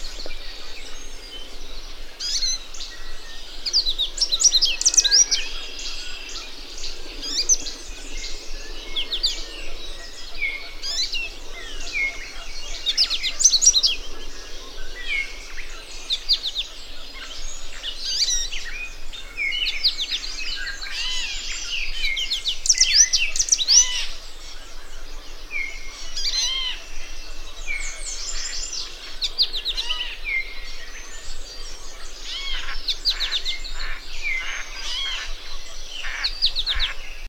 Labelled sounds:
American Goldfinch (Spinus tristis)